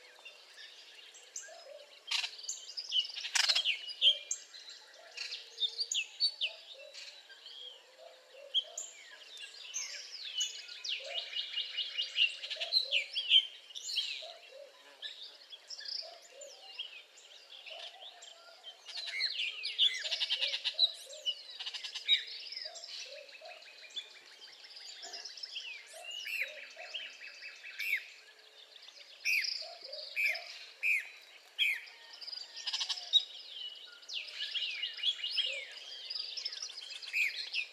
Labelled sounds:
Streak-backed Oriole (Icterus pustulatus)